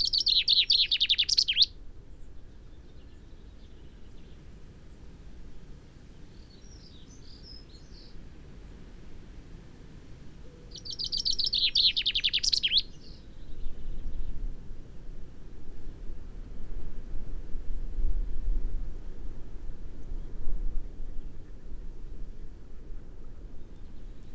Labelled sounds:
Common Chaffinch (Fringilla coelebs)